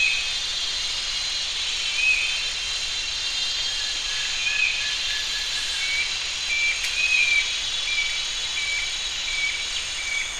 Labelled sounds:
Sclater's Antwren (Myrmotherula sclateri)
- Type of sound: song